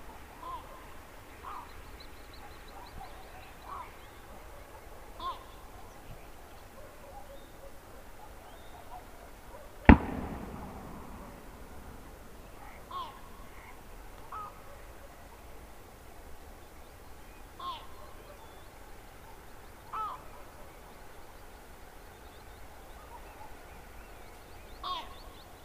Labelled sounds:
Eurasian Bittern (Botaurus stellaris)
- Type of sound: nocturnal flight call